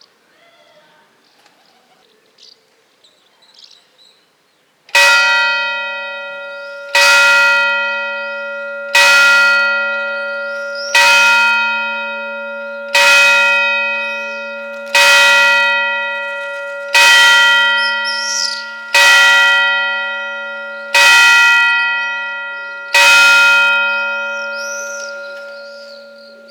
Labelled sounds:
Common Swift (Apus apus)